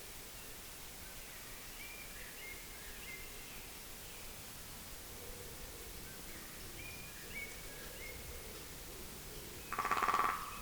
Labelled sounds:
Great Spotted Woodpecker (Dendrocopos major)
- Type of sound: drumming